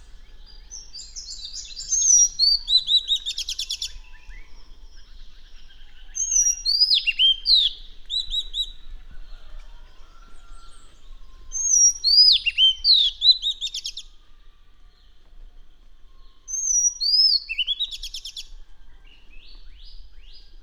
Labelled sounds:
Madagascar Magpie-Robin (Copsychus albospecularis)
- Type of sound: song